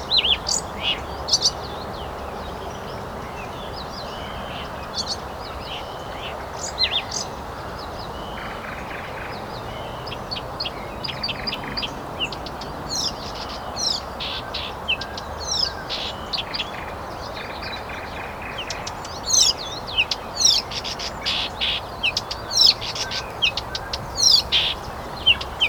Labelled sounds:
Blyth's Reed Warbler (Acrocephalus dumetorum)
- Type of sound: song